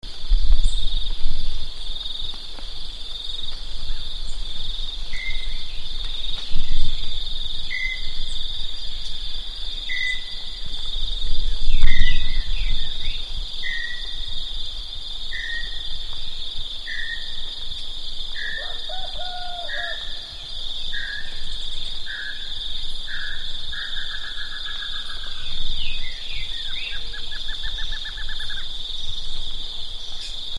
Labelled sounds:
Tataupa Tinamou (Crypturellus tataupa)
- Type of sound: song
- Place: El Progreso 10km N Zumba, Zamora-Chinchipe, Ecuador
- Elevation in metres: 1170
- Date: 2009-06-26 06:30